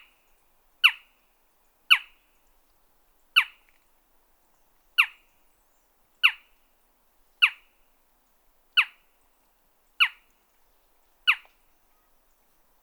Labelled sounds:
Junin Tapaculo (Scytalopus gettyae)
- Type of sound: song